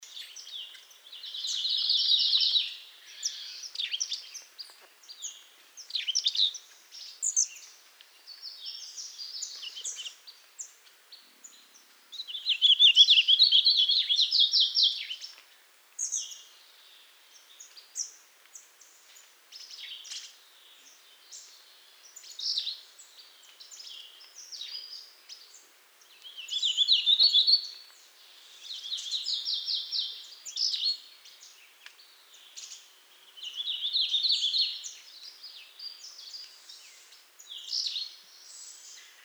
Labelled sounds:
Painted Whitestart (Myioborus pictus)
- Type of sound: song
- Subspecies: pictus
- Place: Mesa de Arturo area, above Urique, Chihuahua, Mexico
- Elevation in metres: 2100
- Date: 2013-08-13 08:21
- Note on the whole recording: 1st recording of this individual; two males in the flock